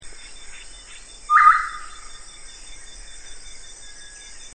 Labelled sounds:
Black-capped Tinamou (Crypturellus atrocapillus)
- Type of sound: song
- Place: Manu Learning Center, Madre de Dios, Peru
- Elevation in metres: 500
- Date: 2011-06-22 16:55
- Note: single iteration of its main vocalization - the musical two note burst